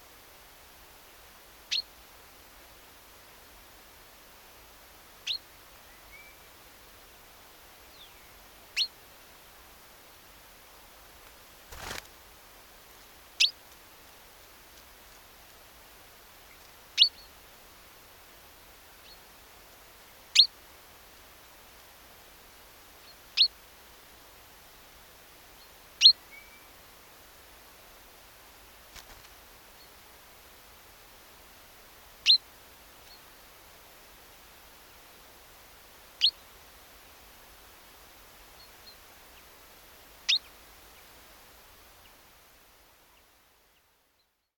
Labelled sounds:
Common Chaffinch (Fringilla coelebs)
- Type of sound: call